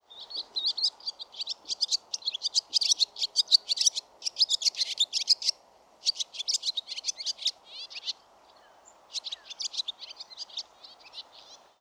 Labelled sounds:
Barn Swallow (Hirundo rustica)
- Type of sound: flight call
- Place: Ängsbacka, Umeå Municipality, Västerbottens län, Sweden
- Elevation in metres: 0
- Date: 2019-08-13 08:00